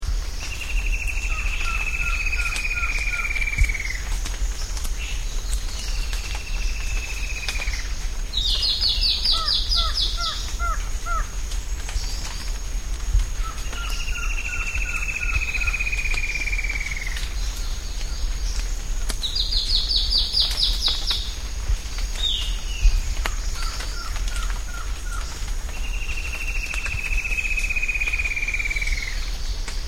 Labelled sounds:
White-browed Antbird (Myrmoborus leucophrys)
- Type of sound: song
- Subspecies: leucophrys
- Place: Andrew's Camp, Noel Kempff Mercado NP, Santa Cruz, Bolivia
- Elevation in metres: 200
- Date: 1993-04-09 7:00